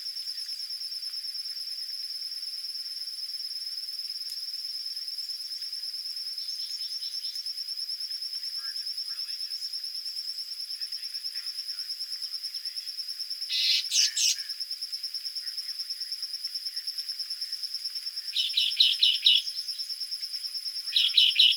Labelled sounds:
Small Ground Finch (Geospiza fuliginosa)
- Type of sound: call